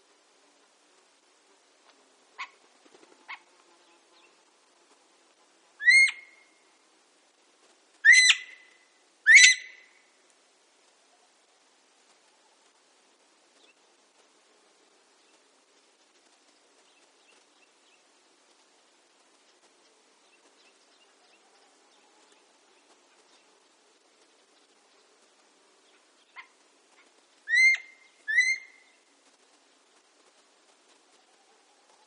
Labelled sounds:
Canada Jay (Perisoreus canadensis)
- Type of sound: call